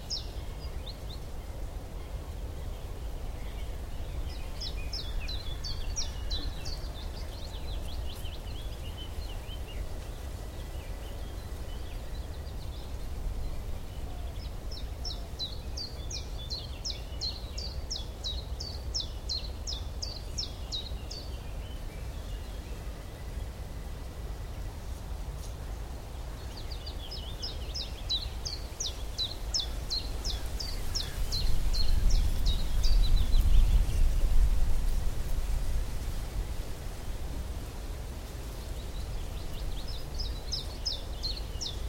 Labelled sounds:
Common Chiffchaff (Phylloscopus collybita)
- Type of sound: song